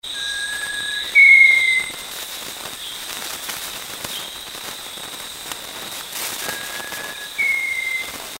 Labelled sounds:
Eastern Bearded Greenbul (Criniger chloronotus)
- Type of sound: song
- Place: Korup National Park, Cameroon
- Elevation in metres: 100
- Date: 2012-03-29
- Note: singing and moving about upper middle canopy, got some sweat and bug repellent on the mic jack which made for a scratchy recording